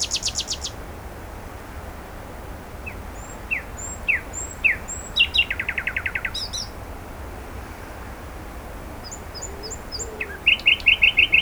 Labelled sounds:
Common Nightingale (Luscinia megarhynchos)
- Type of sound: song